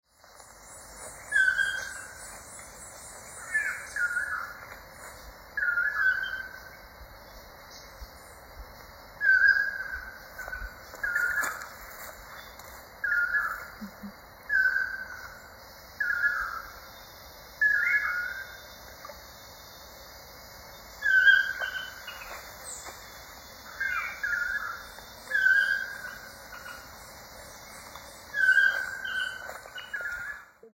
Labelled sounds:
Lance-tailed Manakin (Chiroxiphia lanceolata)
- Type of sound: song
- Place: Provincia de Puntarenas; Coto Brus, Finca Rio Negro, Costa Rica
- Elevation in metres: 1100
- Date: 2022-03-31 08:30